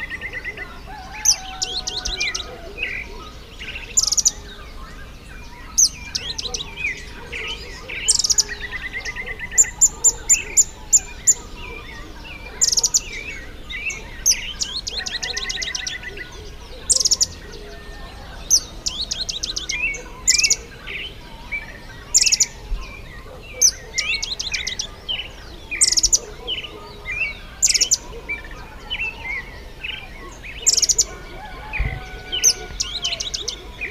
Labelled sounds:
White-bellied Tyrannulet (Serpophaga munda)
- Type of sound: dawn song